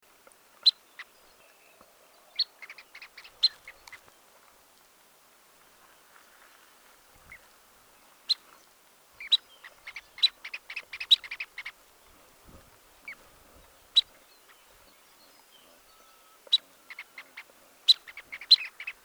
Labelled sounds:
Red Phalarope (Phalaropus fulicarius)
- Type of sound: call
- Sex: female, male
- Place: Gaswell Road, Barrow, North Slope Borough, Alaska, United States
- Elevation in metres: 0
- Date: 2015-06-14 08:51
- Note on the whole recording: pair calling whilst feeding